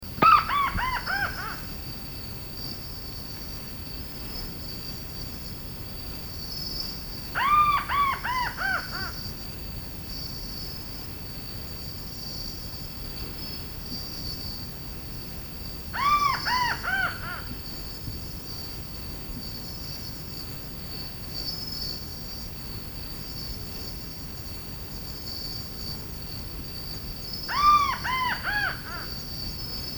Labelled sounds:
Moluccan Owlet-nightjar (Aegotheles crinifrons)
- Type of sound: song
- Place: Halmahera; near Domato (Kali Batu Putih), Indonesia
- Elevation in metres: 150